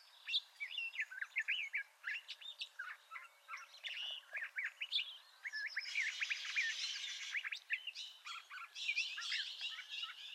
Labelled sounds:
Curve-billed Thrasher (Toxostoma curvirostre)